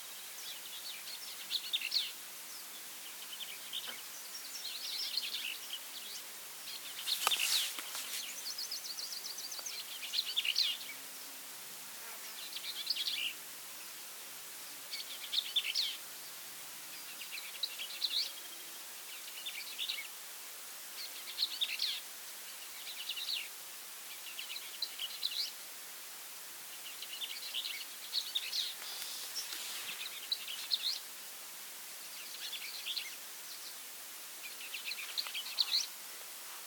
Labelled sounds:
Bell's Vireo (Vireo bellii)
- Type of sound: song